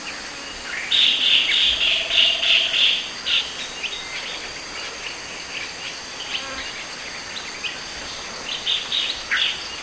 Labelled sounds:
Asian Red-eyed Bulbul (Pycnonotus brunneus)
- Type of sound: call
- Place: Ulu Guar, Kuala Kangsar, Manong, Perak, Malaysia
- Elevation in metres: 550
- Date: 2013-08-31 10:00
- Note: Several seen here with Black-headed Bulbuls feeding in a fruiting tree